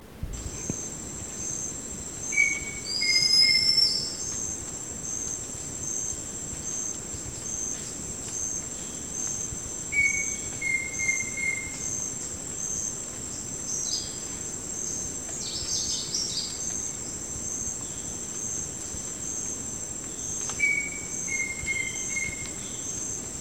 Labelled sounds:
Black-faced Antthrush (Formicarius analis)
- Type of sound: song
- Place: La Selva CR, Heredia, Costa Rica
- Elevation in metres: 0
- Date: 1991-12-25 08:00
- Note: ID certainty 100%. (Archiv. tape 21 side A track 42 seq. A)